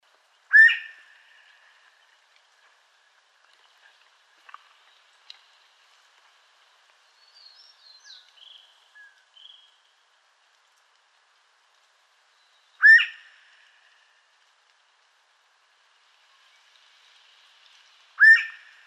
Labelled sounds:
Elegant Quail (Callipepla douglasii)
- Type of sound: song
- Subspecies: douglasii
- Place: Rancho Santa Barbara, Sonora, Mexico
- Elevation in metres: 1200
- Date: 2018-05-11 08:11
- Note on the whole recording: song = advertising call; isolated bird in ranch yard habitat in disturbed mountain basin, a higher elevation than typical